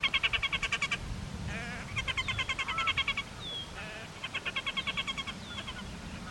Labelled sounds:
Red-necked Grebe (Podiceps grisegena)
- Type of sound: song
- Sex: male
- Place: Beauvais Lake PP, Canada
- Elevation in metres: 1400
- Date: 2018-05-10 12:00
- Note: Male from the wetlands